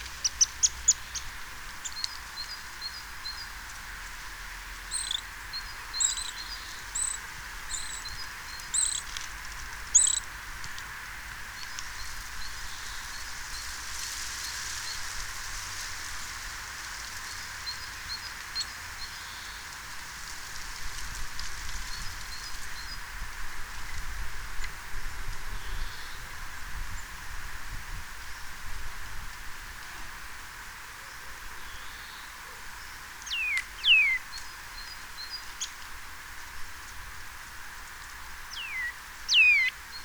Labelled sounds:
Eurasian Nuthatch (Sitta europaea)
- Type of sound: song